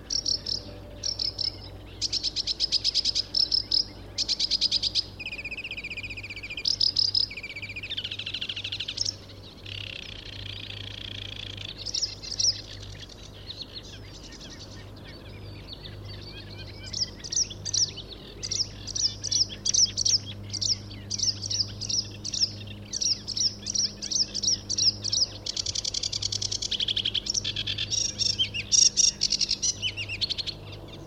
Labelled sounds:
Sedge Warbler (Acrocephalus schoenobaenus)
- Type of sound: song